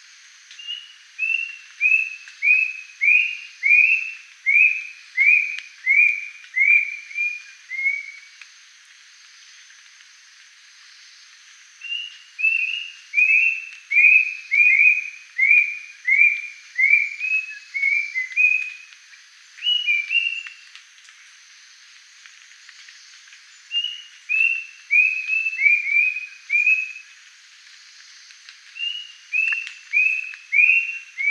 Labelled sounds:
Rusty-breasted Cuckoo (Cacomantis sepulcralis)
- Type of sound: song